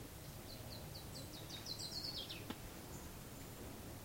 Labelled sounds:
Black-crested Warbler (Myiothlypis nigrocristata)
- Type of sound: song
- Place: San Juan de Pasto, Corregimiento de Daza, Nariño, Colombia
- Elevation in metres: 2800
- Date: 2005-10-21 11:00
- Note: algo lejos